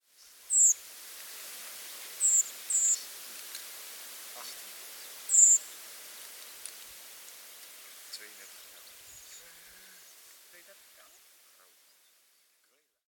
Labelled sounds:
Redwing (Turdus iliacus)
- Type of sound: flight call
- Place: Westenschouwen, Netherlands
- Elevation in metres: 8
- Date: 2012-11-11 08:37